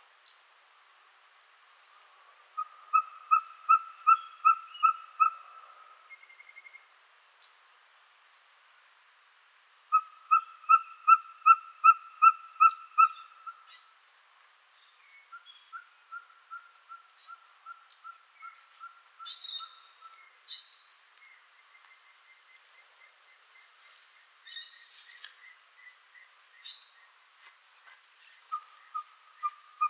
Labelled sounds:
Ferruginous Pygmy Owl (Glaucidium brasilianum)
- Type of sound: song